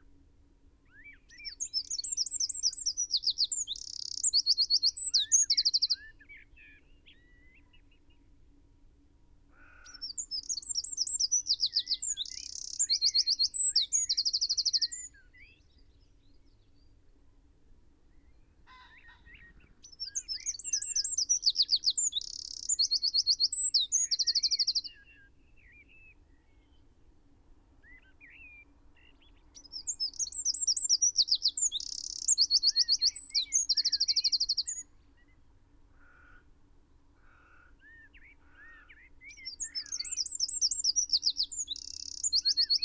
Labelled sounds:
Eurasian Wren (Troglodytes troglodytes)
- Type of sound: song